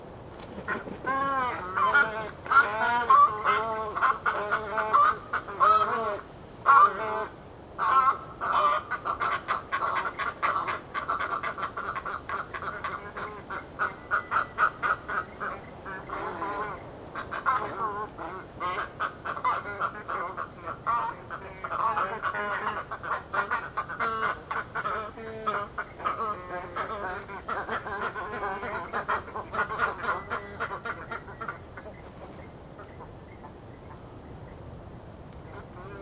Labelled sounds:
Australian White Ibis (Threskiornis molucca)
- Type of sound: call
- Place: Meningie West, Coorong District Council, South Australia, Australia
- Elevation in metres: 10
- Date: 2022-03-12 20:00